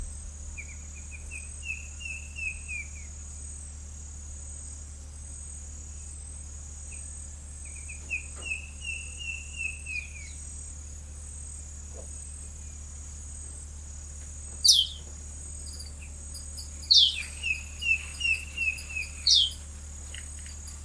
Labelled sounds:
Blue-breasted Kingfisher (Halcyon malimbica)
- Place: Bakoumba, Lekoko, Haut-Ogooue, Gabon
- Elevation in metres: 600
- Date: 2021-08-25 07:55
- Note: From a secondary forest